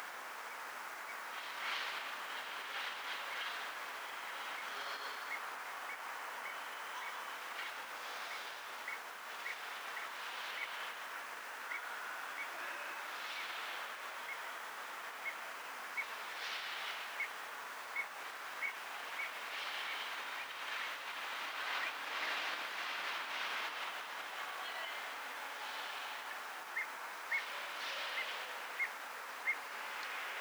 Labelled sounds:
Pied Avocet (Recurvirostra avosetta)
- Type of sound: nocturnal flight call
- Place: Plaça Vila VNG - Catalunya, Spain
- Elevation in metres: 20
- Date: 2023-04-08 00:25